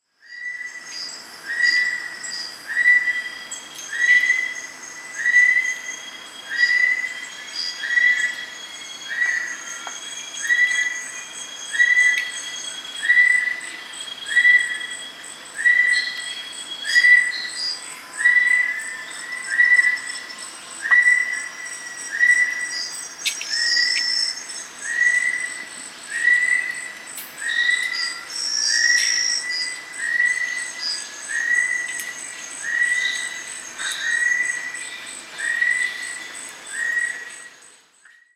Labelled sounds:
Rufous-collared Kingfisher (Actenoides concretus)
- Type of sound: song
- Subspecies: borneanus
- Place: Kubah National Park, near Kuching, Sarawak, Malaysia
- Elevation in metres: 280
- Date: 2015-07-17 06:30